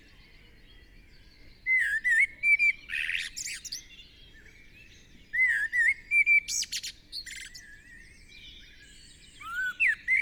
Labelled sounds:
Common Blackbird (Turdus merula)
- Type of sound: song